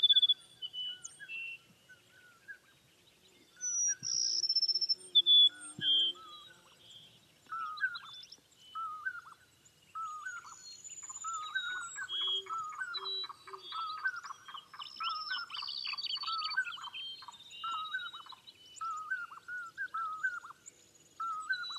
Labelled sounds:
Cassin's Sparrow (Peucaea cassinii)
- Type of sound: song